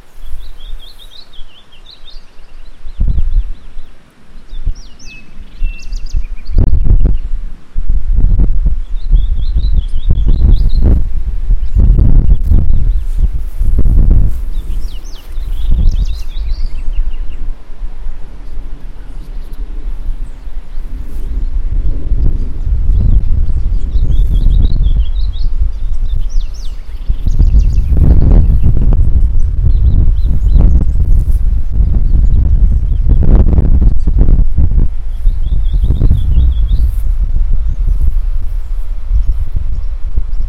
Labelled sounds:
Striped Cuckoo (Tapera naevia)
- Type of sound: song